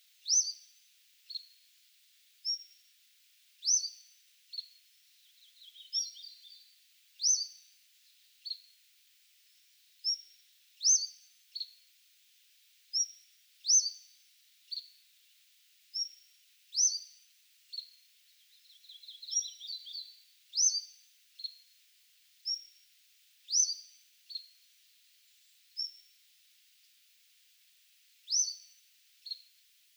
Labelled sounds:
Cordilleran Flycatcher (Empidonax occidentalis)
- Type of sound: song